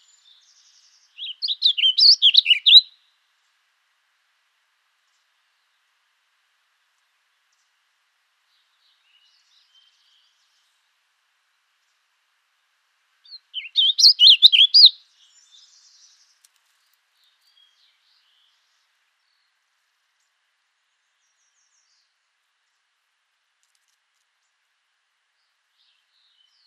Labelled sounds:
Warbling Vireo (Vireo gilvus)